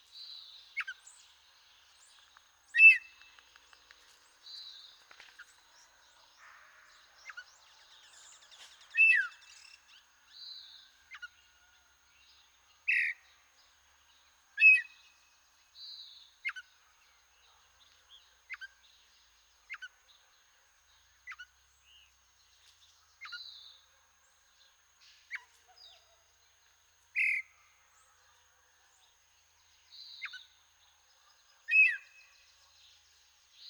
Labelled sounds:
Blue Mockingbird (Melanotis caerulescens)
- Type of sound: call, song
- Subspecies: caerulescens
- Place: San Pablo Etla, Oaxaca, Mexico
- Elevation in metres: 1700
- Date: 2020-05-02 07:30
- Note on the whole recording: wildtronics mono amplified, tascam DR05 audacity aufilter y normalized -10db